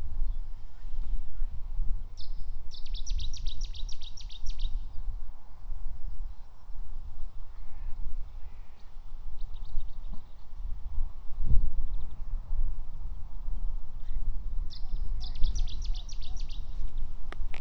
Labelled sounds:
Cetti's Warbler (Cettia cetti)
- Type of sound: song
- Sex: male
- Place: Agia Varvara, Nicosia, Cyprus
- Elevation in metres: 300
- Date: 2023-04-03 08:30